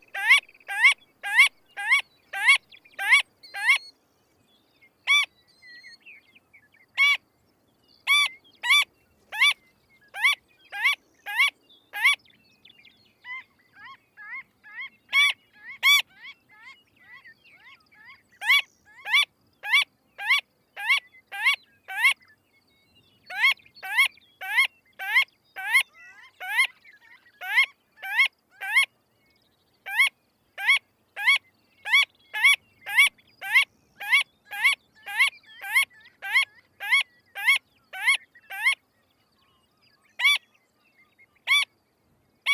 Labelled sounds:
Marbled Godwit (Limosa fedoa)
- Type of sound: call